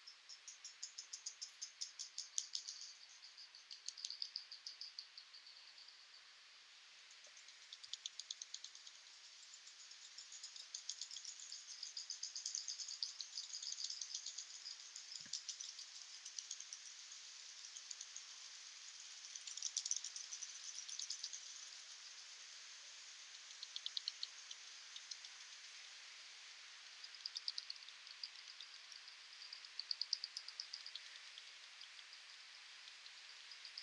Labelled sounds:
Himalayan Swiftlet (Aerodramus brevirostris)
- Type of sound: call